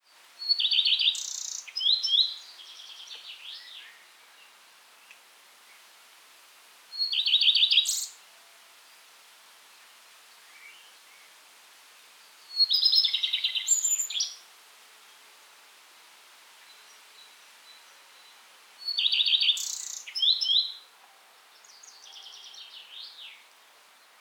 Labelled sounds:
Common Redstart (Phoenicurus phoenicurus)
- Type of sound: song
- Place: Kreisfreie Stadt Frankfurt am Main (near Frankfurt am Main), Darmstadt, Hessen, Germany
- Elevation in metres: 100
- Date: 2021-05-20 16:30